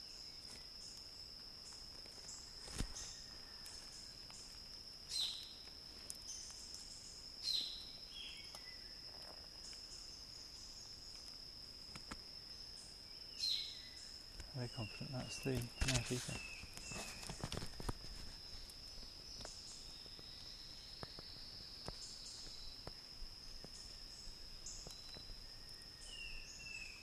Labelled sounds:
Immaculate Antbird (Myrmeciza immaculata)